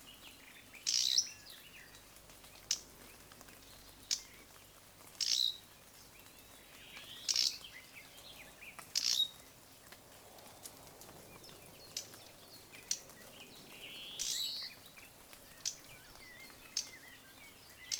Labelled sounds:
Blyth's Reed Warbler (Acrocephalus dumetorum)
- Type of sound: alarm call